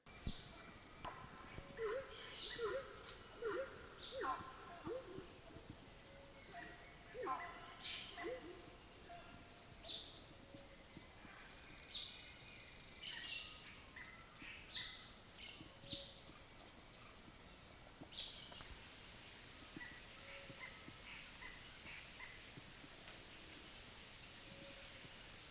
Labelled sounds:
Horned Screamer (Anhima cornuta)
- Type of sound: song
- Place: Centro de Investigaciones Ecológicas La Macarena. Río Duda, Macarena, Meta, Colombia
- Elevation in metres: 500
- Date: 2003-02-14